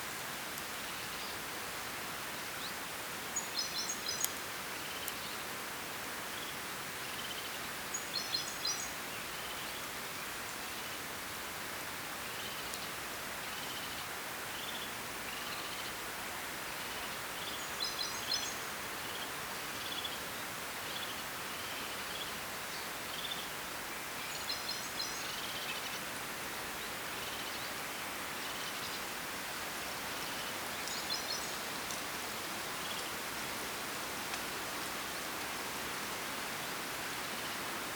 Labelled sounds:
Great Tit (Parus major)
- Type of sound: call, song
- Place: Monte Gordo, Vila Real de Santo António, Faro, Portugal
- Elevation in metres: 0
- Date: 2019-02-28 15:41